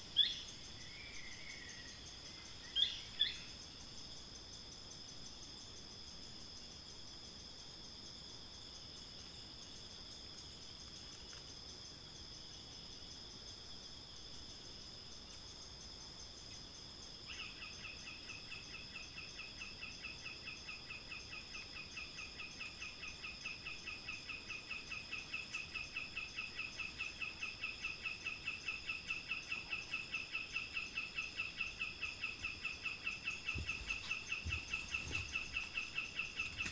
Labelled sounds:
Magdalena Tapaculo (Scytalopus rodriguezi)
- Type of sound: song